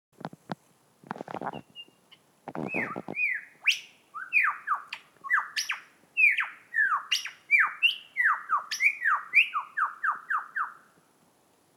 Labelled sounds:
Superb Lyrebird (Menura novaehollandiae)
- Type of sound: song
- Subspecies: novaehollandiae
- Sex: male
- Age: adult
- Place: Blue Mountains (near Blue Mountains National Park), Blue Mountains City Council, New South Wales, Australia
- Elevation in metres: 500
- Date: 2020-06-19 12:00
- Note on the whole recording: The marked location here is offset from the actual location, on request of the bushwalkers that sent me this recording. "There was plenty of walkers around the area and hope we don't get flooded with heaps more, so I'd have preferred you not to put the exact location." The actual location is closer to the outskirts of Wentworth Falls suburbs, which explains why the lyrebird also is imitating common mynas in this track, which generally tend to stick around human settlements. It's breeding season for lyrebirds, at this time of year in the middle of winter! Roughly In order of imitation (as well as natural calls):